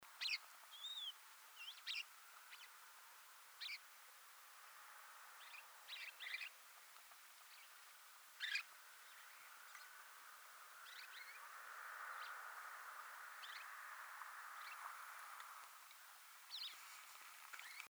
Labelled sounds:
African Crimson-winged Finch (Rhodopechys alienus)
- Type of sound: flight call
- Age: adult
- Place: Oukaimeden, Al Haouz, Marrakech-Safi, Morocco
- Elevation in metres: 2600
- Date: 2022-12-13 09:01
- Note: Group of at least 30